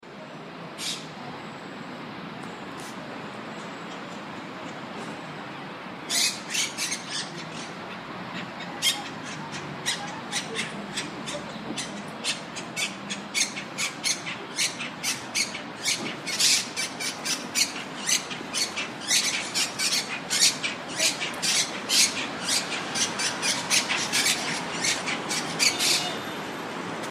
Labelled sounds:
Monk Parakeet (Myiopsitta monachus)
- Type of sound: call
- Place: Perrin Guigou (near Marseille), Bouches-du-Rhône, Provence-Alpes-Côte d'Azur, France
- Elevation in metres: 30
- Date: 2017-03-22 10:30